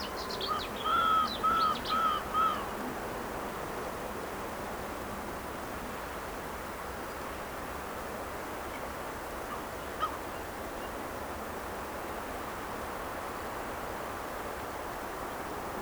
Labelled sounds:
Slender-billed Gull (Chroicocephalus genei)